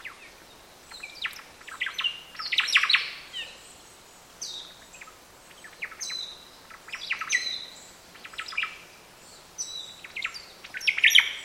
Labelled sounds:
Omao (Myadestes obscurus)
- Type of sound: song
- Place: Kipuka Ki, Mauna Loa rd, Hawaii (Big island), United States
- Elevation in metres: 1300
- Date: 2017-08-14 06:34
- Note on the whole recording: The song clearly came from two birds in a dead tree in the Kipuka. Clearly seen, but dull looking, so not easily visually identified. Garden warbler (Sylvia borin) coloured (brownish-grey, darker above, lighter below), in size between a warbler (Sylviidae) and a thrush (Turdus Sp.). Should be Omao (Myadestes obscurus). Sony PCM-M10 internal microphones with Reinhardt windscreen